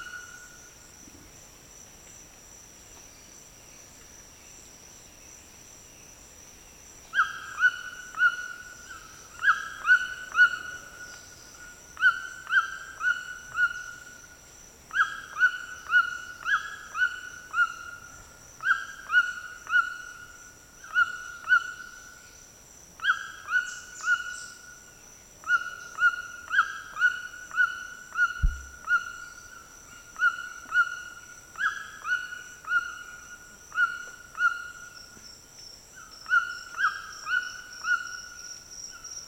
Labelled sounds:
White-throated Toucan (Ramphastos tucanus)
- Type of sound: song